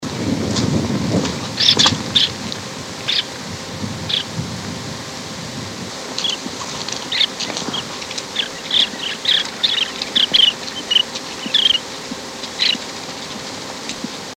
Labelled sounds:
Baird's Sandpiper (Calidris bairdii)
- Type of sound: calls of a flock when flushed
- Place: Laguna de los Pozuelos, Jujuy, Argentina
- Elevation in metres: 3680
- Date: 1984-01-23
- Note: not sure, Pectoral?